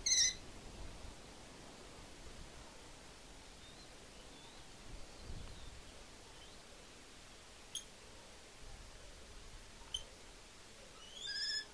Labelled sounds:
Common Kestrel (Falco tinnunculus)
- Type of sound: call